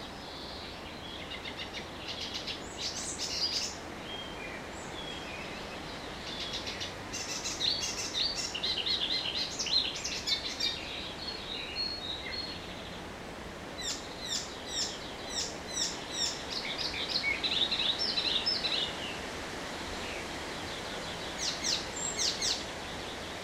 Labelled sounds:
Icterine Warbler (Hippolais icterina)